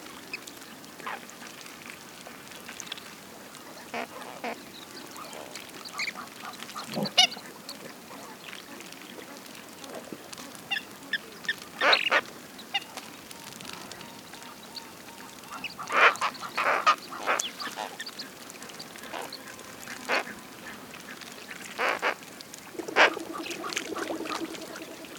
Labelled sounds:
Lesser Flamingo (Phoeniconaias minor)
- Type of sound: call